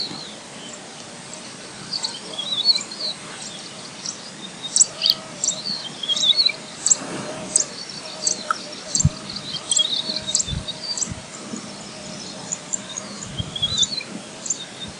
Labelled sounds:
Large-billed Lark (Galerida magnirostris)
- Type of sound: song
- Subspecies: magnirostris
- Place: Cape Agulhas Municipality, Overberg District Municipality, Western Cape, South Africa
- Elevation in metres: 60
- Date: 2014-11-12 07:50